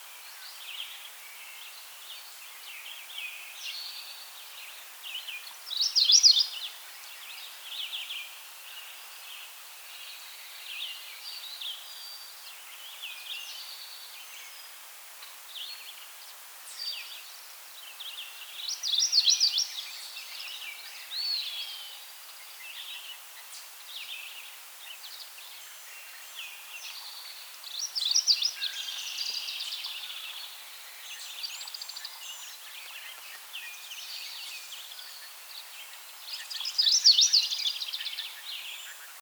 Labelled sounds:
Mourning Warbler (Geothlypis philadelphia)
- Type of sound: song